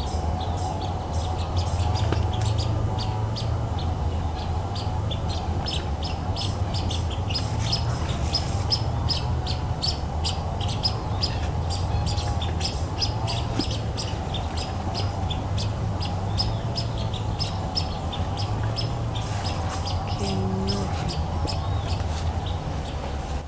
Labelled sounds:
Blue-winged Teal (Spatula discors)
- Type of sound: song